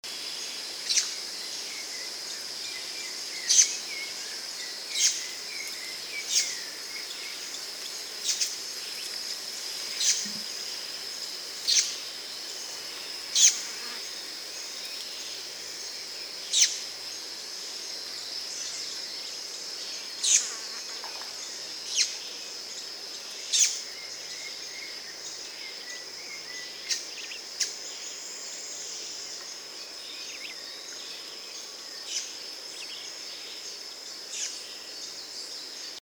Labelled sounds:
Buff-browed Foliage-gleaner (Syndactyla rufosuperciliata)
- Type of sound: call
- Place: PP Urugua-i, Misiones, Argentina
- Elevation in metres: 320
- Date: 2002-11-20 06:54